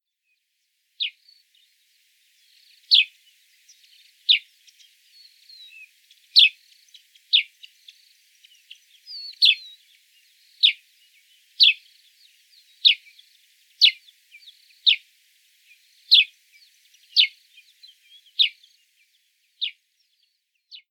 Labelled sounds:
Southern Grey-headed Sparrow (Passer diffusus)
- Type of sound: call
- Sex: male
- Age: adult
- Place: City of Matlosana, Southern DC, North West, South Africa
- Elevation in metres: 1400
- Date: 2020-01-11 07:00
- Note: Calling from tall tree